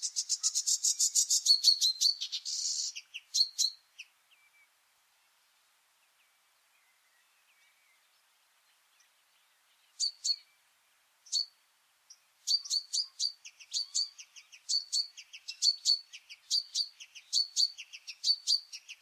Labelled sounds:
Sedge Warbler (Acrocephalus schoenobaenus)
- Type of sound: song